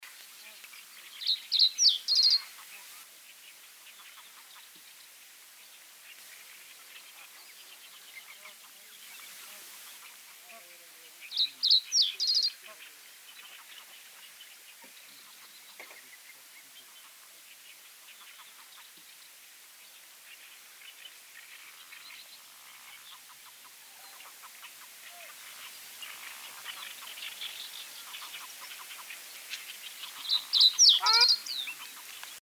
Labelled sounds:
Common Reed Bunting (Emberiza schoeniclus)
- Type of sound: song
- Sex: male
- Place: Elsen Tasarkhai wetland, Tariat, Arkhangai, Mongolia
- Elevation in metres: 2100
- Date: 2018-06-17 14:18